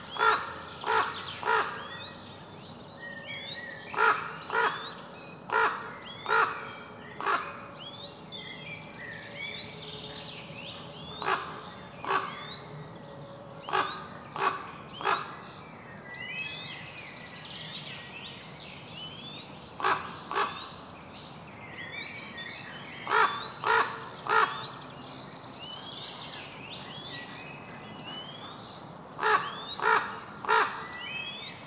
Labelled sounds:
Northern Raven (Corvus corax)
- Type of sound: call